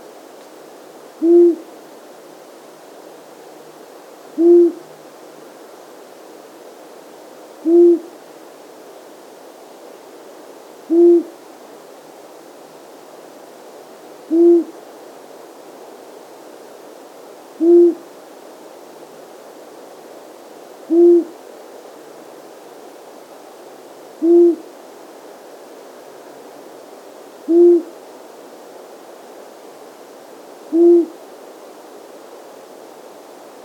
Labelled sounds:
Long-eared Owl (Asio otus)
- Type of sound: song